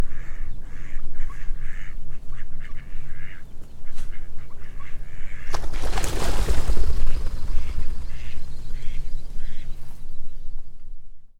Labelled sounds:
Mallard (Anas platyrhynchos)
- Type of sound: call
- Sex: female, male
- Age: adult, juvenile
- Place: Arrondissement de Montmorillon (near Saulgé), Vienne, Nouvelle-Aquitaine, France
- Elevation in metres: 130
- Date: 2021-09-09 09:30